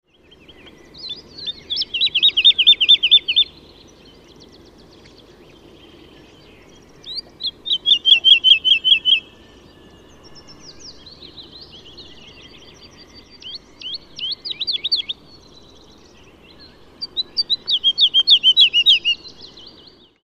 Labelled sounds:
Woodlark (Lullula arborea)
- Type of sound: song
- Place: Viernheimer Heide, Germany
- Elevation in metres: 97
- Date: 2011-04-17 9:30